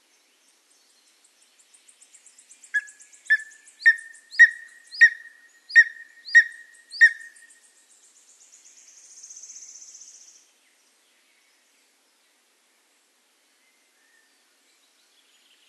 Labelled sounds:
Greater Spotted Eagle (Clanga clanga)
- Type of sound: call